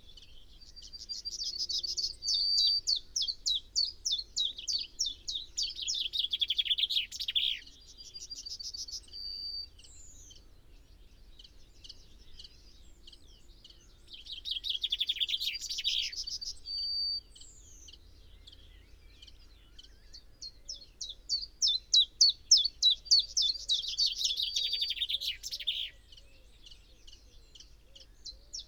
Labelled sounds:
Common Chiffchaff (Phylloscopus collybita)